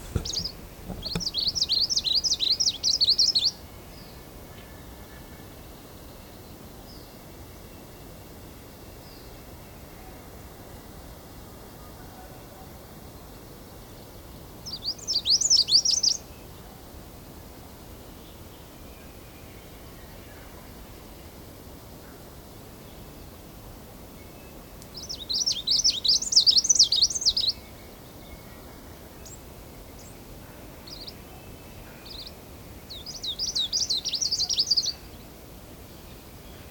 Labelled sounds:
Two-barred Warbler (Phylloscopus plumbeitarsus)
- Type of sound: song
- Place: 大宁水库及其东部永定河废弃河道, Beijing, China
- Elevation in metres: 45
- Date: 2022-05-22 07:05